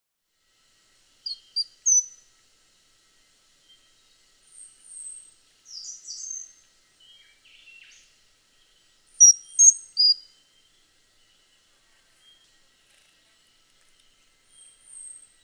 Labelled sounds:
Lompobattang Flycatcher (Ficedula bonthaina)
- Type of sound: song
- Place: Gunung Lompobattang near Malino, Sulawesi Selatan, Indonesia
- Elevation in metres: 1100
- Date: 2019-12-12 10:00